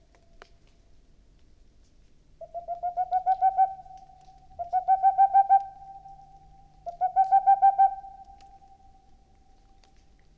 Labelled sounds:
Boreal Owl (Aegolius funereus)
- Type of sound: song